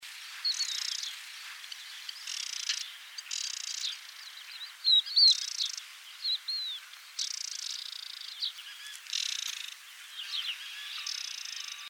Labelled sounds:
Spectacled Warbler (Curruca conspicillata)
- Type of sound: alarm call
- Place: Larnaca Sewage Works, Cyprus
- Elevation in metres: 0
- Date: 2022-04-25 08:00